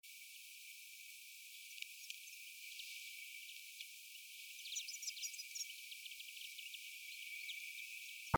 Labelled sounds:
European Goldfinch (Carduelis carduelis)
- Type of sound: flight call
- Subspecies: colchica
- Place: Elbrusskiy rayon, Kabardino-Balkarskaya Republits, Russian Federation
- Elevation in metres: 900
- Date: 2016-10-11 07:00